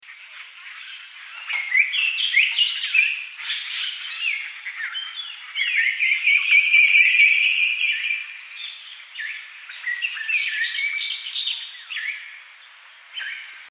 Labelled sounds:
Greater Vasa Parrot (Coracopsis vasa)
- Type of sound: call
- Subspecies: drouhardi
- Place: Ampijoroa Station, Ankarafonsika NP, Mahajanga Prov., Madagascar
- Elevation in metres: 120
- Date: 2010-11-22 9:02